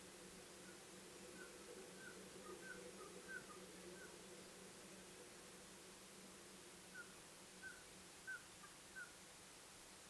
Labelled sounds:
Common Scoter (Melanitta nigra)
- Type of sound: nocturnal flight call
- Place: Great Britain (near Ulverston), Cumbria, England, United Kingdom
- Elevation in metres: 20
- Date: 2020-04-26 00:20
- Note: 11 of 65 calls from this flock